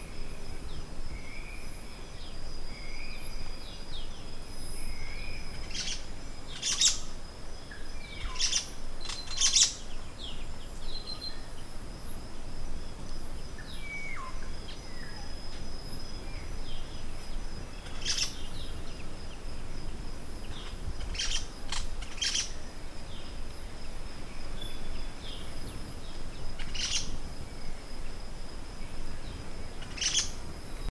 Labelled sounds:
Chestnut-bellied Monarch (Monarcha castaneiventris)
- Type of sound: call